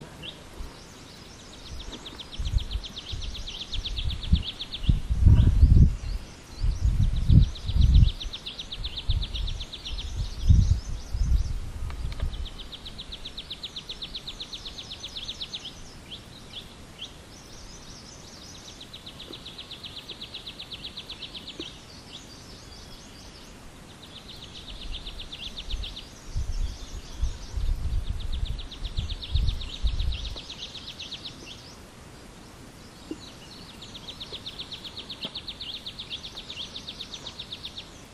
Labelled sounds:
Black-eared Shrike-babbler (Pteruthius melanotis)
- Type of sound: song
- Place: San Sả Hồ, Sa Pa, Lao Cai, Vietnam
- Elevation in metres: 2100
- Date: 2019-04-12 07:30